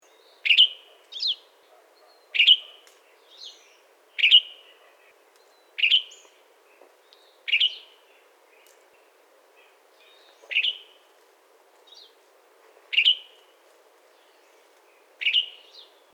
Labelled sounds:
Flame-colored Tanager (Piranga bidentata)
- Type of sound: call
- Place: Madera Canyon, Santa Cruz Co., Arizona, United States
- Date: 2009-06-03 05:30